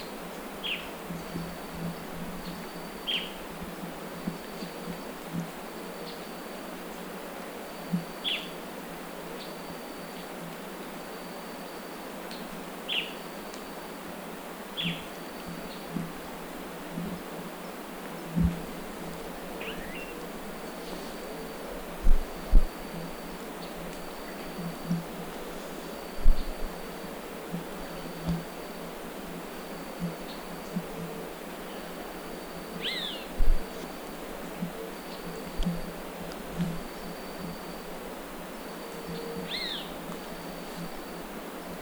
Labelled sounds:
Variable Oriole (Icterus pyrrhopterus)
- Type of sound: mimic